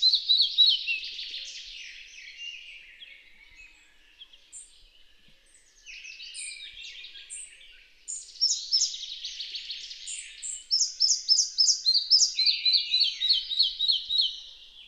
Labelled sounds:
Red-breasted Flycatcher (Ficedula parva)
- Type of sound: song